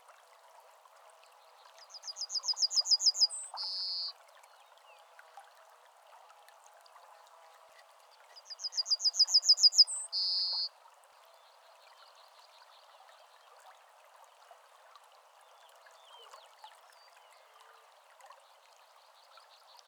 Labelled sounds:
Pine Bunting (Emberiza leucocephalos)
- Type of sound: song